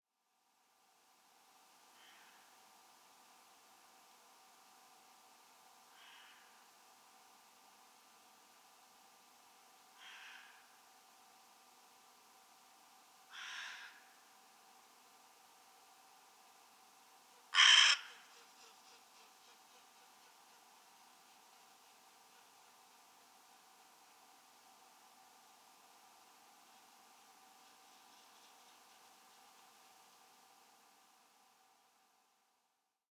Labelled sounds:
Carrion Crow (Corvus corone)
- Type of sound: nocturnal flight call
- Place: Panazol, Haute-Vienne, Nouvelle-Aquitaine, France
- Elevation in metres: 300
- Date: 2022-09-22 01:30